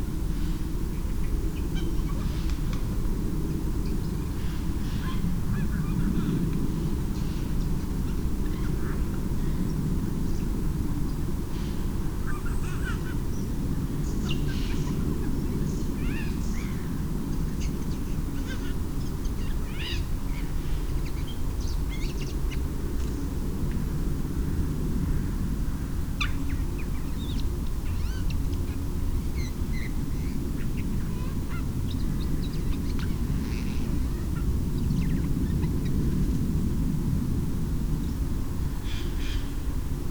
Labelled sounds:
Eurasian Jay (Garrulus glandarius)